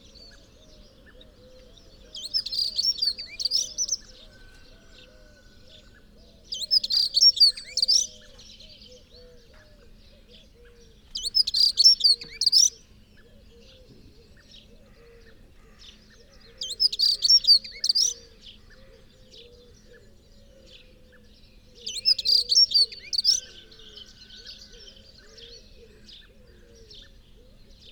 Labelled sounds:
Dunnock (Prunella modularis)
- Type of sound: song